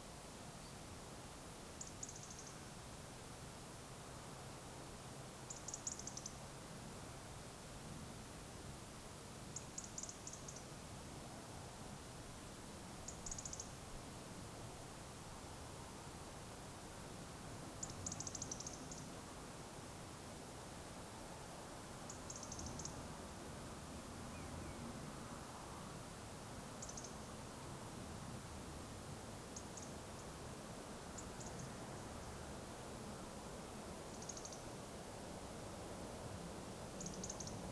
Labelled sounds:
European Robin (Erithacus rubecula)